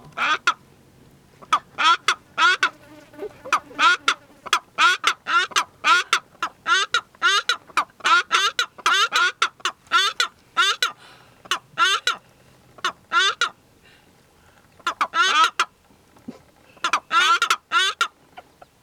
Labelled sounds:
White-bellied Bustard (Eupodotis senegalensis)
- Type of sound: song
- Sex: female, male
- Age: adult
- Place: Amboseli, Kajiado County, Kenya
- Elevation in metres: 1100
- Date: 2020-03-05 17:05
- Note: Male and female responded to playback. Uncertain of precise location within Amboseli, open plain with long grass. Recording extracted from camera video